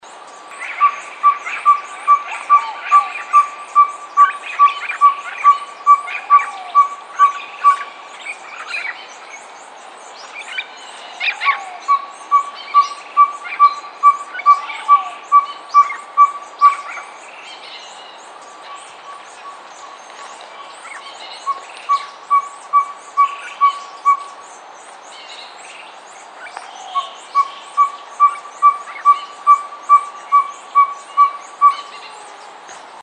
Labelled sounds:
Ferruginous Pygmy Owl (Glaucidium brasilianum)
- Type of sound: song
- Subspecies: ucayalae
- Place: Aguas Verdes, San Martin, Peru
- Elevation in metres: 1050
- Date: 2005-07-15 07:30